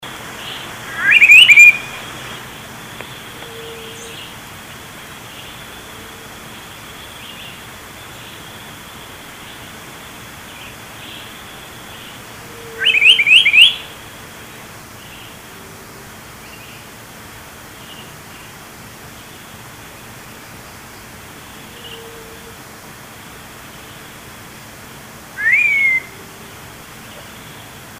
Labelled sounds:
Helmeted Manakin (Antilophia galeata)
- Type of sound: song
- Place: Usina Zillo Lorenzetti - Quatá, Sao Paulo State, Brazil
- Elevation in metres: 550
- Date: 2006-09-27 06:58